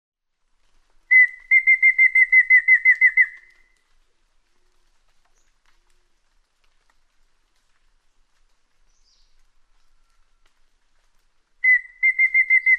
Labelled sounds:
Mayan Antthrush (Formicarius moniliger)
- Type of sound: song
- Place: PN Tikal, Petén, Guatemala
- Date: 2024-02-19 07:00